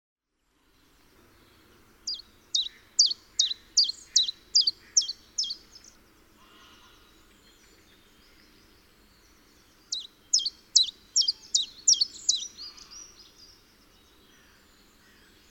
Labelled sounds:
Common Chiffchaff (Phylloscopus collybita)
- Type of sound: song
- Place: Broek De Naeyer (near Willebroek), Antwerpen, Vlaanderen, Belgium
- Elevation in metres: 0
- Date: 2021-02-28 08:30